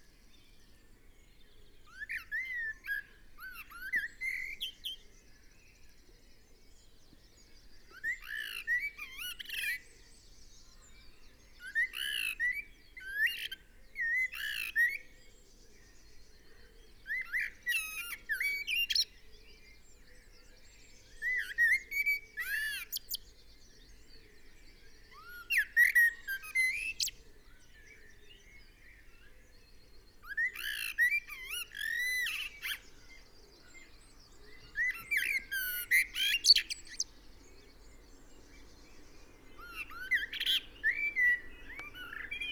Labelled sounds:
Common Blackbird (Turdus merula)
- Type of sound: song